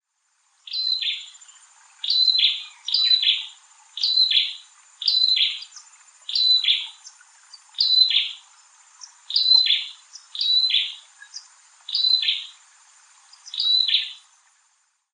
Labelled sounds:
Common Tailorbird (Orthotomus sutorius)
- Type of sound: song
- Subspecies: maculicollis
- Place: Sekinchan, Selangor, Malaysia
- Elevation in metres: 10
- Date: 2022-08-21 08:30